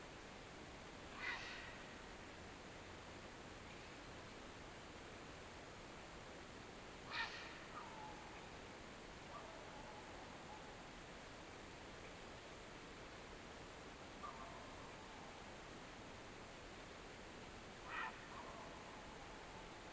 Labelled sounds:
Grey Heron (Ardea cinerea)
- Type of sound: flight call
- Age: adult
- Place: Dubrava, Brescki rajon, Brest Region, Belarus
- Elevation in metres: 160
- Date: 2021-09-08 07:18
- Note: Is it a call of Grey Heron?